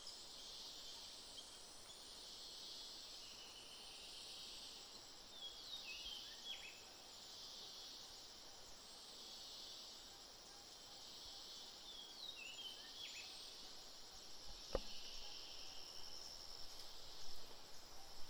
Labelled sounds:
Spot-breasted Wren (Pheugopedius maculipectus)
- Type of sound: call